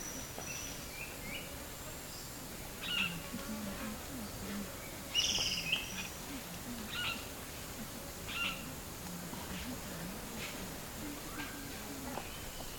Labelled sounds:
Scarlet-shouldered Parrotlet (Touit huetii)